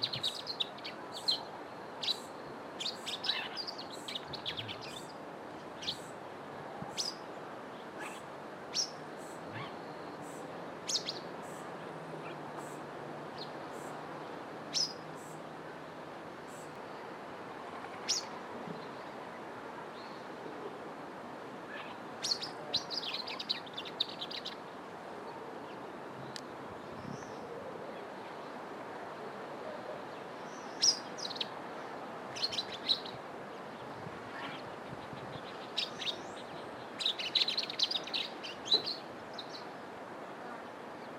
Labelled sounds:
Cape Wagtail (Motacilla capensis)
- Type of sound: song